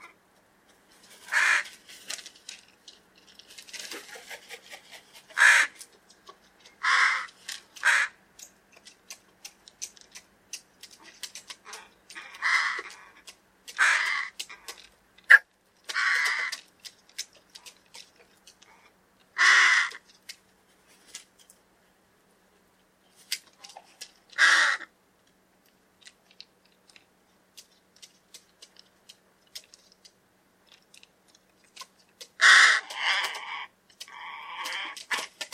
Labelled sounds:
Hooded Crow (Corvus cornix)